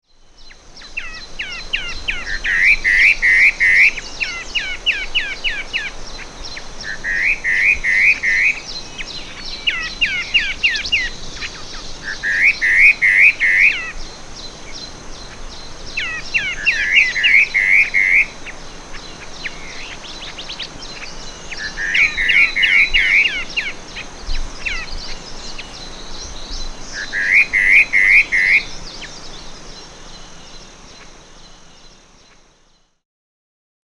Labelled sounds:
Spot-breasted Parrotbill (Paradoxornis guttaticollis)
- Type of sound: song
- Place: Sapa, Vietnam
- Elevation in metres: 1800